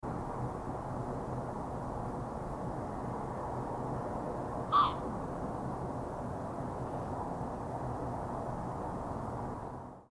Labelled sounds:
Eurasian Bittern (Botaurus stellaris)
- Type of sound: nocturnal flight call
- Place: Pihlajamäki, Helsinki, Uusimaa, Finland
- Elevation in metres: 40
- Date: 2020-10-13 21:02